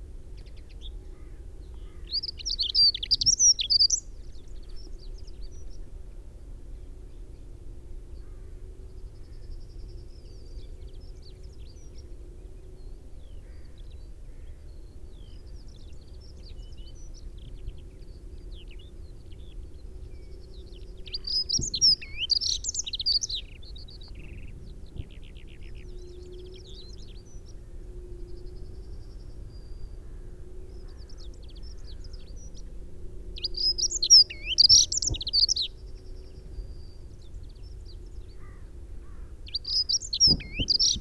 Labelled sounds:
Dunnock (Prunella modularis)
- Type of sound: call